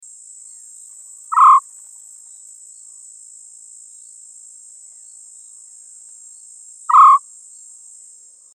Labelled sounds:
African Scops Owl (Otus senegalensis)
- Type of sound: song
- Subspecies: senegalensis
- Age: adult
- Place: Dordabis, Khomas Region, Namibia
- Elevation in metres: 1500
- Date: 2006-12-23 20:00